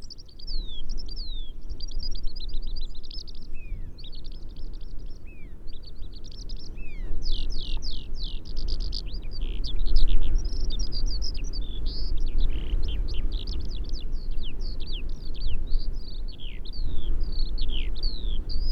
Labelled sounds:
Eurasian Skylark (Alauda arvensis)
- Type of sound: song